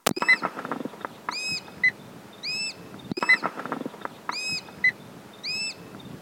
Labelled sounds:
Ovambo Sparrowhawk (Accipiter ovampensis)
- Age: juvenile
- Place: Klerksdorp, Southern DC, North West, South Africa
- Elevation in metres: 1400
- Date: 2017-02-17 05:00
- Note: Only managed short recording which I duplicated. No filtering done. Bird called early while still dark. I played other raptor call and it flew over road and perched fairly far away and continued calling